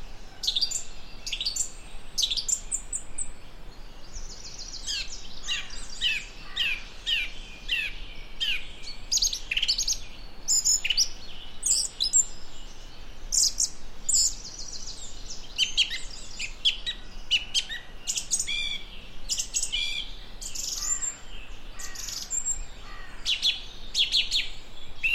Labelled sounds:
Song Thrush (Turdus philomelos)
- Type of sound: song